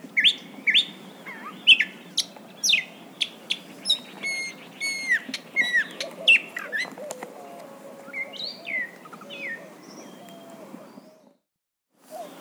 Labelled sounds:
Ocellated Thrasher (Toxostoma ocellatum)
- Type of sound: song